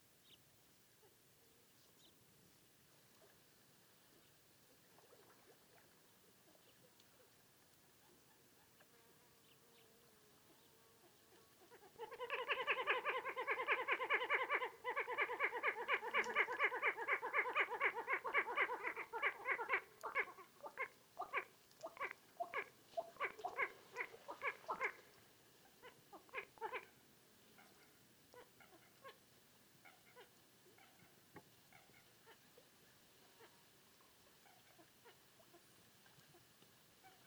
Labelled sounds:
Pied-billed Grebe (Podilymbus podiceps)